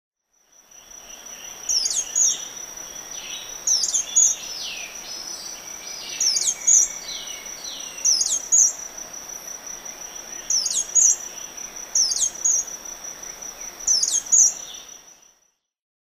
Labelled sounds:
Scale-throated Hermit (Phaethornis eurynome)
- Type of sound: Song
- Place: RPPN Serra Bonita, Camacan, Bahia., Brazil
- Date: 2009-01-21 9:30